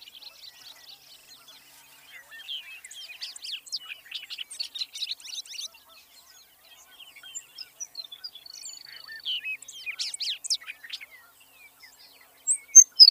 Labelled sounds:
Baird's Sparrow (Centronyx bairdii)
- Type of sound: song